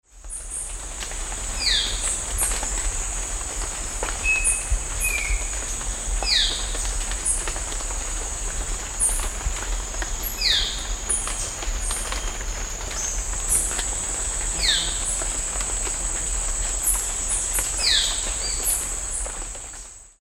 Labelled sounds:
Western Woodhaunter (Automolus virgatus)
- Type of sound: call, agitated calls
- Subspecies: assimilis
- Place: Esmeraldas: Playa de Oro, village and vicinity, Río Santiago, Ecuador
- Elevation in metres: 90
- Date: 1997-06-14